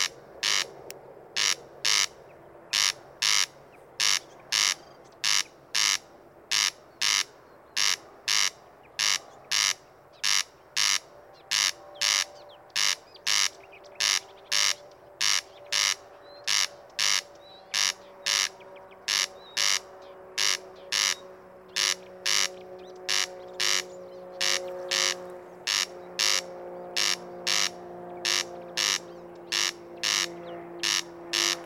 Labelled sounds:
Corn Crake (Crex crex)
- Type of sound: call